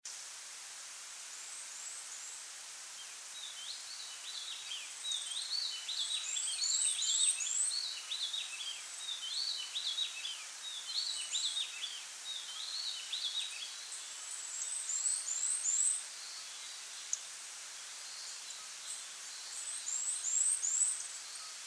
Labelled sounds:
Fawn-breasted Tanager (Pipraeidea melanonota)
- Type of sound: subsong
- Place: Locotal, La Siberia, Santa Cruz, Bolivia
- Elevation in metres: 2500
- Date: 2021-02-21 18:03
- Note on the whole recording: DCB 826-12d